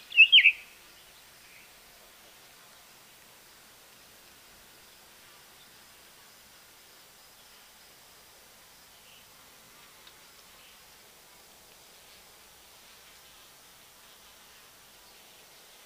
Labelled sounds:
Summer Tanager (Piranga rubra)
- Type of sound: song